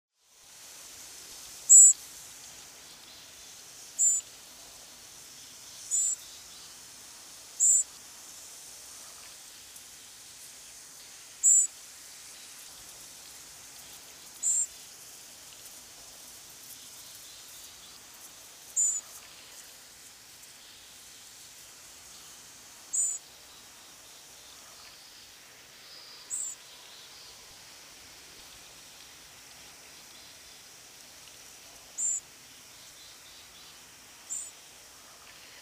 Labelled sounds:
Song Sparrow (Melospiza melodia)
- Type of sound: begging call
- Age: juvenile
- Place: La Jolla Cove, San Diego County, California, United States
- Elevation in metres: 10
- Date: 2020-05-17 07:36
- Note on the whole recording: hidden, presumed begging on nest